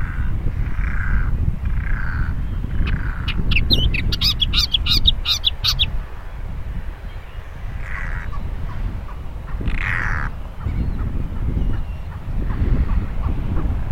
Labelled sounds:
Millerbird (Acrocephalus familiaris)
- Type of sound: song